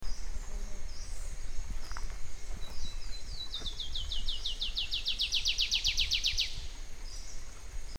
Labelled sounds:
Buff-rumped Warbler (Myiothlypis fulvicauda)
- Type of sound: song
- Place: El canon del Rio Claro, Antioquia, Colombia
- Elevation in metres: 600
- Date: 2008-02-04 08:35